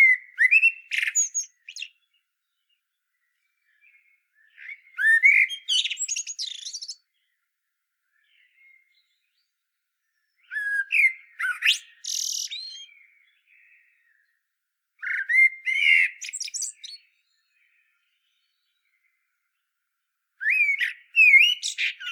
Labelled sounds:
Common Blackbird (Turdus merula)
- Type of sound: song